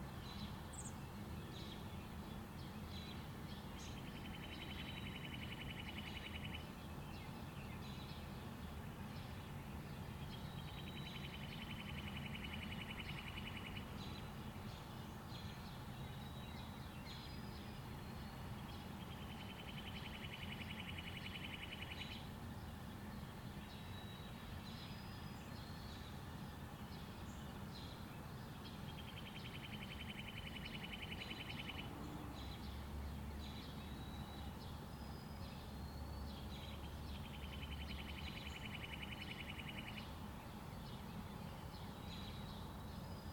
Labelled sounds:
Northern Cardinal (Cardinalis cardinalis)
- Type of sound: dawn song